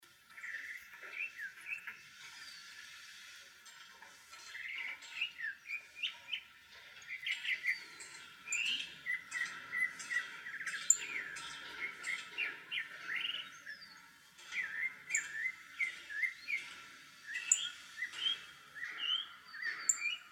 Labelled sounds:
Tropical Mockingbird (Mimus gilvus)
- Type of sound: song
- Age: adult
- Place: Fusagasugá, Cundinamarca, Barrio Manila, Colombia
- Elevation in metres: 1700
- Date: 2020-09-29 11:59
- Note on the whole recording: The bird sang for 20 minutes